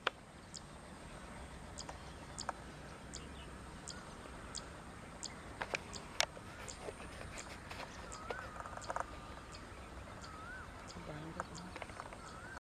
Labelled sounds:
Zitting Cisticola (Cisticola juncidis)
- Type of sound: flight call
- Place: Pardaha, Durgapur, Bardhaman, West Bengal, India
- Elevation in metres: 80
- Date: 2014-04-03 8:10